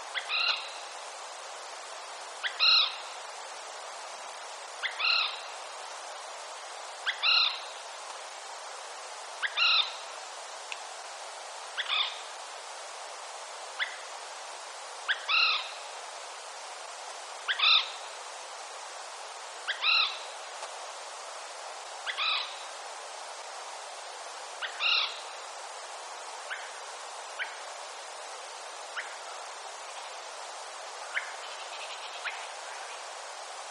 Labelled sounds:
Swainson's Thrush (Catharus ustulatus)
- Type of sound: call